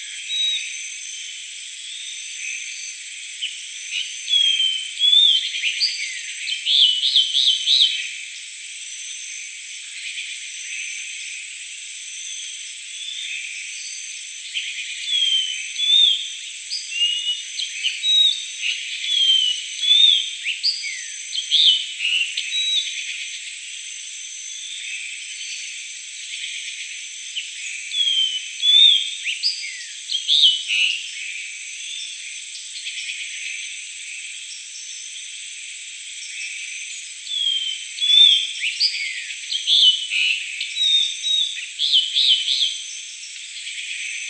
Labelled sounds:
Epaulet Oriole (Icterus cayanensis)
- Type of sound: song